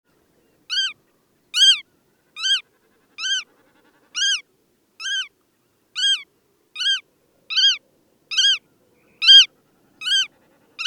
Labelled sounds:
Black-tailed Godwit (Limosa limosa)
- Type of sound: alarm call
- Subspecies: islandica
- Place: Selfoss, Iceland
- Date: 2011-06-05 06:11